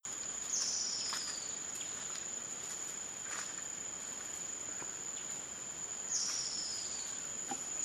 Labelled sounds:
Ornate Stipplethroat (Epinecrophylla ornata)
- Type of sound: call
- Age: adult
- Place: Trilha da castanheira - FLONA de Carajás, Brazil
- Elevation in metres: 700
- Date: 2023-09-10 8:40
- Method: in the hand